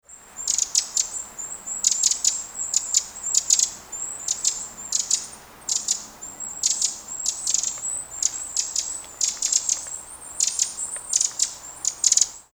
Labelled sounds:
Eurasian Wren (Troglodytes troglodytes)
- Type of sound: alarm call
- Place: Naturpark Stromberg-Heuchelberg, Baden-Württemberg, Germany
- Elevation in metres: 360
- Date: 2014-12-05
- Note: Alarming close to ground. Reason unknown. Sunset